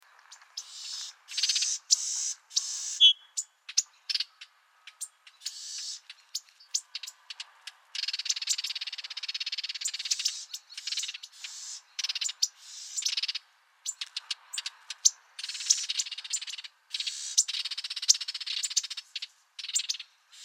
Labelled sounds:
Hooded Oriole (Icterus cucullatus)
- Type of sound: alarm call
- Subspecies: nelsoni
- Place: Guadalupe Canyon, Peloncillo Mountains, Cochise County, Arizona, United States
- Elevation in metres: 1200
- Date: 2020-08-06 07:07